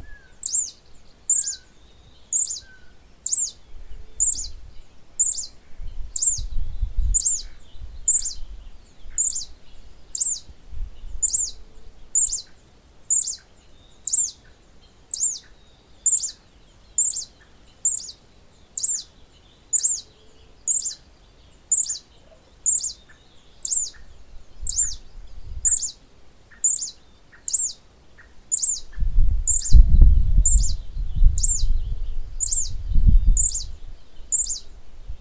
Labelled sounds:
Broad-tipped Hermit (Anopetia gounellei)
- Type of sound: song